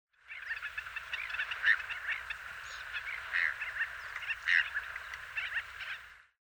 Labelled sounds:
Bonaparte's Gull (Chroicocephalus philadelphia)
- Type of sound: flight call
- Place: Salton Sea rock wall, Calipatria, Imperial Co, California, United States
- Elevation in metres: -70
- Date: 2013-04-19 01:50